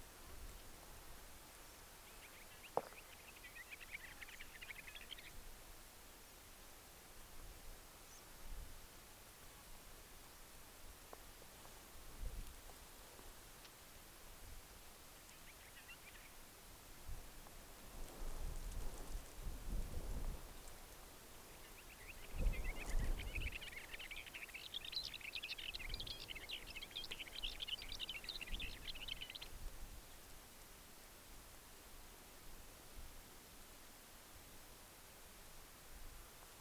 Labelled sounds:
Booted Warbler (Iduna caligata)
- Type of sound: song